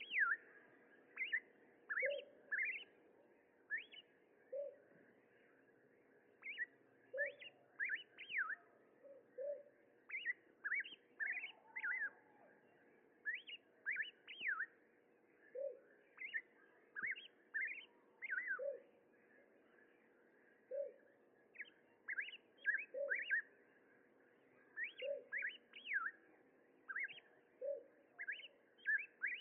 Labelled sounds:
Russet-crowned Motmot (Momotus mexicanus)
- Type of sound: call